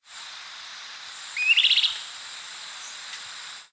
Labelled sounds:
Olive-chested Flycatcher (Myiophobus cryptoxanthus)
- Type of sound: call
- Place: Abra Patricia road, San Martín, Peru
- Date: 2007-12-31 12:45
- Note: ID certainty 100%. (Archiv. tape 524 side A track 48 seq. B)